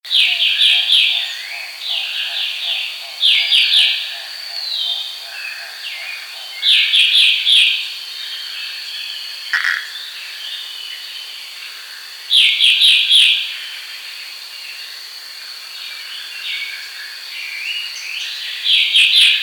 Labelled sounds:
Spot-throat (Modulatrix stictigula)
- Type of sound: call
- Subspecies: pressa
- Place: Nyumbanitu, Udzungwa Mts, Iringa Region, Tanzania
- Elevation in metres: 1720
- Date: 1992-03-24 06:20
- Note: This call is very typical. In the front a calling spot-throat which seems to be answering two other individuals farther away - one singing and one calling